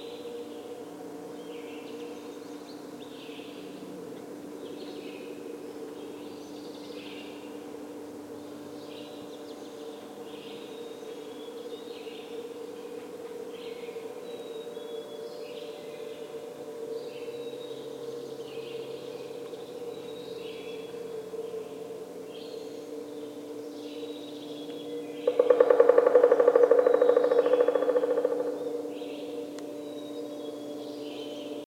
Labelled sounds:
Pileated Woodpecker (Dryocopus pileatus)
- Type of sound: drumming